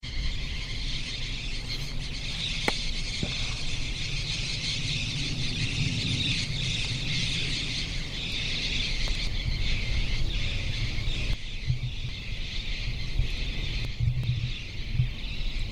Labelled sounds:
Maroon-bellied Parakeet (Pyrrhura frontalis)
- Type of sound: flight call
- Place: Faxinal Preto, São José dos Ausentes, Rio Grande do Sul, Brazil
- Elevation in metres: 1200
- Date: 2014-07-28 10:30